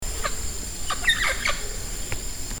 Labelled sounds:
Orange-winged Amazon (Amazona amazonica)
- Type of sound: flight call
- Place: Finca San Jorge, Morelia/Caquetá, Colombia
- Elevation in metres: 240
- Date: 2020-05-21 17:30